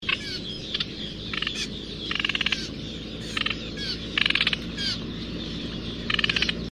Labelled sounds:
Great Reed Warbler (Acrocephalus arundinaceus)
- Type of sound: begging call, call
- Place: El Baix Ebre (near L'Ampolla), Tarragona, Catalunya, Spain
- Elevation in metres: 0
- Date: 2015-07-19 07:48
- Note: adult calling and in background a juvenile begging